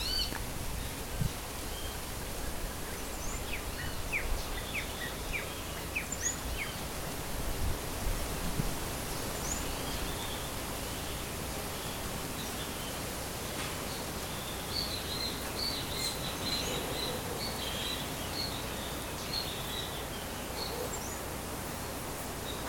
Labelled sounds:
Great Kiskadee (Pitangus sulphuratus)
- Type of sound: call
- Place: Hotel Bougainvillea San Jose, Costa Rica
- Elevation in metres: 1200
- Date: 2020-03-01 06:00